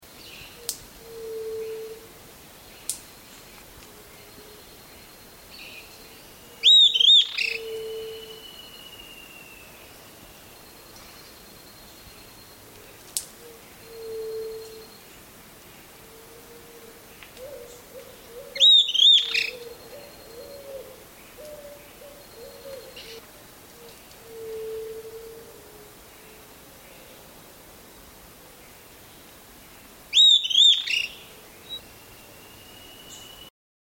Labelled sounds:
Southern Antpipit (Corythopis delalandi)
- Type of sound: alarm call, song
- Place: Campo Mourão, estado do Paraná., Brazil
- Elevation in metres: 500
- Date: 2016-09-09 08:30
- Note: Despite the proximity, it was not done playback